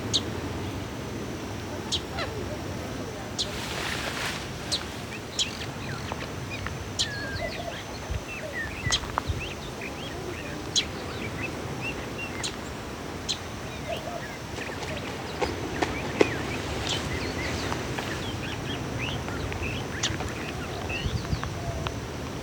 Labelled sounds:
Grey Thrasher (Toxostoma cinereum)
- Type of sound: song